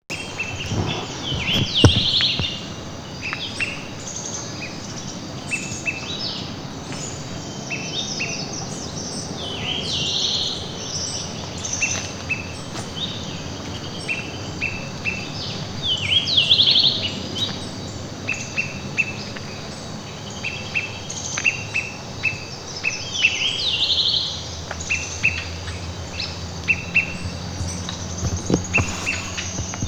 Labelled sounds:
Smoke-colored Pewee (Contopus fumigatus)
- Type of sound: call
- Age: adult
- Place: Fila De Mariches (near Parroquia La Dolorita), Sucre, Miranda, Venezuela
- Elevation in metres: 1200
- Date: 2023-08-28 07:30